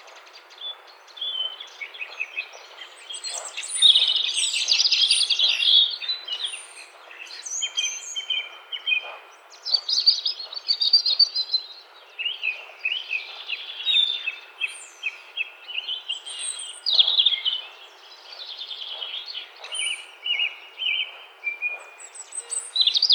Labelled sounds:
Song Thrush (Turdus philomelos)
- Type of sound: song